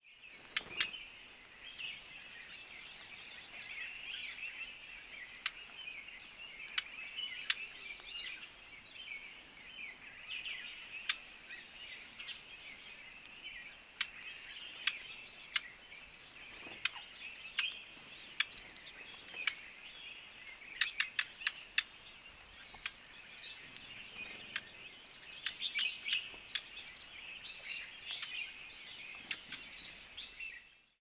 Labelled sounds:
Reunion Stonechat (Saxicola tectes)
- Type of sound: alarm call
- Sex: male
- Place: Kiosques de Bras-Long, Entre-Deux, Reunion Island, France
- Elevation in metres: 600
- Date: 2017-09-24 18:00